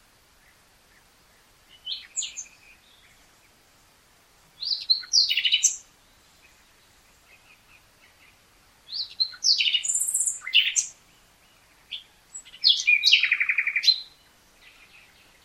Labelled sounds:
Common Nightingale (Luscinia megarhynchos)
- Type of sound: song